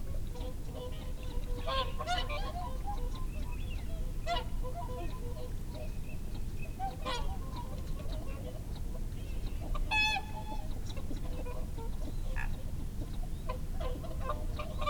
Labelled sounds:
Whooper Swan (Cygnus cygnus)